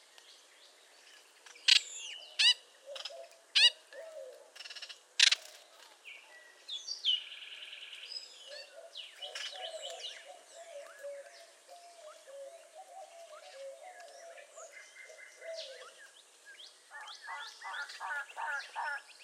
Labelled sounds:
Streak-backed Oriole (Icterus pustulatus)